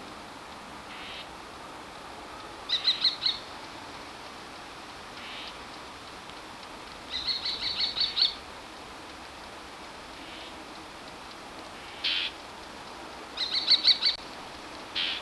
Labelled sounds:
Common Kestrel (Falco tinnunculus)
- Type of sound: call